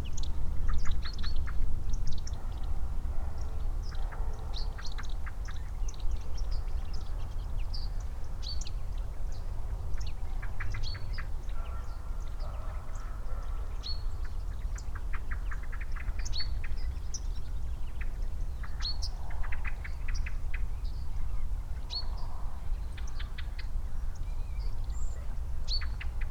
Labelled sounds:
Common Blackbird (Turdus merula)